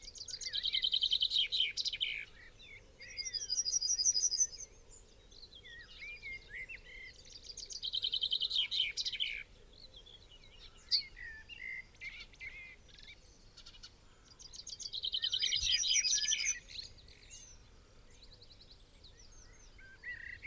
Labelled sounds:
Yellowhammer (Emberiza citrinella)